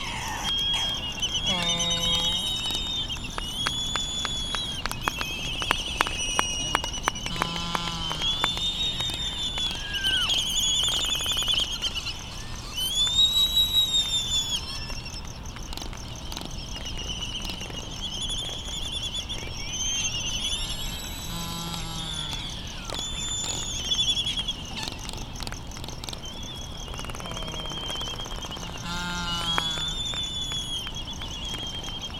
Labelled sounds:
Laysan Albatross (Phoebastria immutabilis)